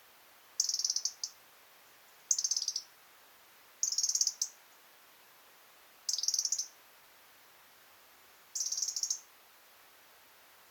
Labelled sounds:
European Robin (Erithacus rubecula)
- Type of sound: call